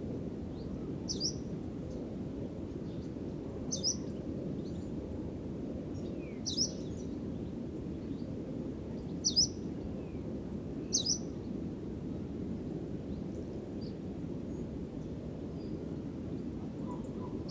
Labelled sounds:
Hume's Leaf Warbler (Phylloscopus humei)
- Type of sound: call